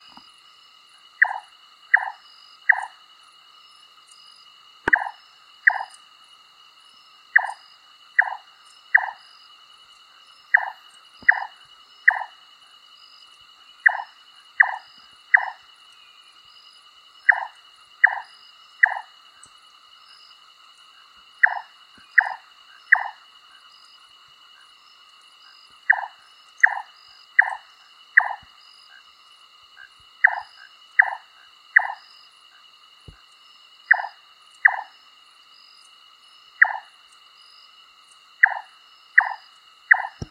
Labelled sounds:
Large-tailed Nightjar (Caprimulgus macrurus)
- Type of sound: call
- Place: Chulabhorn Dam Public Park (near Thung Phra), Khon San District, Chaiyaphum, Thailand
- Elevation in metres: 800
- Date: 2022-01-17 19:30